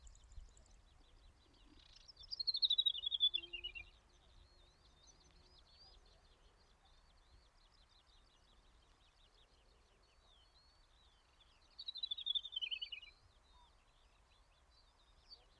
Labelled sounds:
Asian Desert Warbler (Curruca nana)
- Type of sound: song
- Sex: male
- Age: adult
- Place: Holy Island, Northumberland, England, United Kingdom
- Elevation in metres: 10
- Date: 2020-06-16 11:00
- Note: - Recording has had noise reduction filter applied - Bird was singing from the top of a small privet, no taller than 5ft. - Only sang from this particular privet for 20mins at a time but was highly mobile when feeding, in conifers and hawthorns